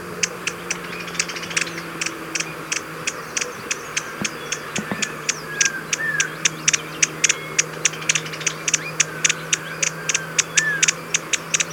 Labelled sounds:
Amazilia Hummingbird (Amazilis amazilia)
- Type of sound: call